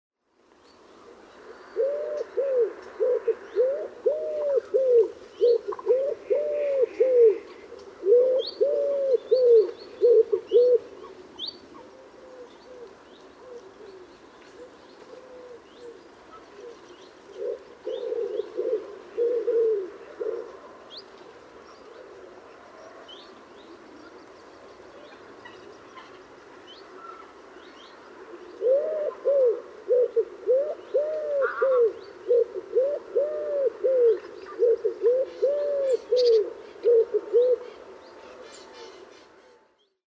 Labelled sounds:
Common Wood Pigeon (Columba palumbus)
- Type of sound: call, song
- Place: Réserve Naturelle Du Haut Geer (near Geer), Liège, Wallonie, Belgium
- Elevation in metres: 130
- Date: 2021-08-11 08:00